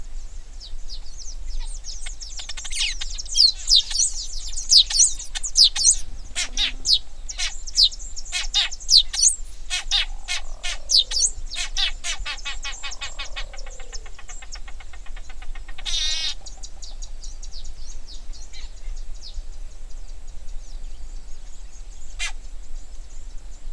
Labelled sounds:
Cinnamon Weaver (Ploceus badius)
- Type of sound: call, song
- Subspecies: badius
- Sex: male
- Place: Sennar, Sennar, Sudan
- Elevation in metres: 420
- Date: 2014-10-07 00:00
- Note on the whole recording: Adult male at nest colony. Nests in low acacia bushes hanging over narrow irrigation ditches, in farmland. Time was not recorded